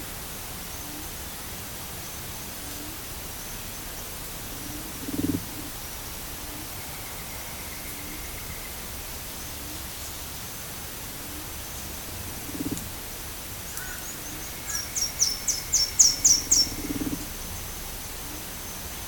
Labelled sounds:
Black-breasted Buttonquail (Turnix melanogaster)